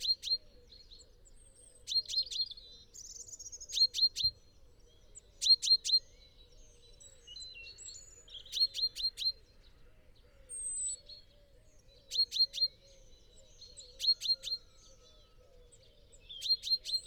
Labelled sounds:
Great Tit (Parus major)
- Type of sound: call
- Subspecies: newtoni
- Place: Ryedale District (near Helperthorpe), North Yorkshire, England, United Kingdom
- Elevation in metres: 80
- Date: 2018-03-24 05:22